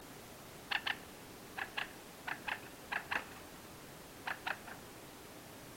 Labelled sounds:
Common Moorhen (Gallinula chloropus)
- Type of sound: call, nocturnal flight call
- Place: Driel, Overbetuwe, Gelderland, Netherlands
- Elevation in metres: 10
- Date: 2018-09-13 03:25